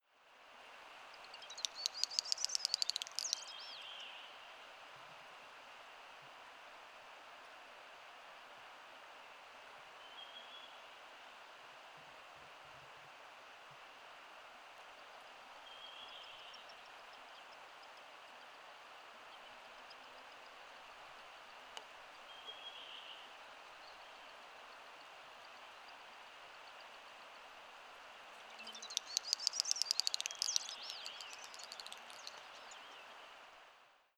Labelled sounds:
Great Snipe (Gallinago media)
- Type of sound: song
- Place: Kvarkush Mountain, Russian Federation
- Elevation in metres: 900
- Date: 2018-07-04 02:00